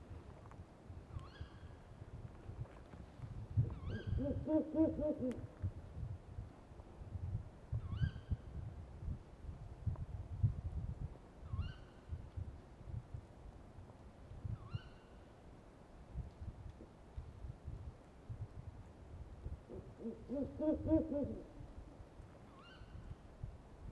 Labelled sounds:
Ural Owl (Strix uralensis)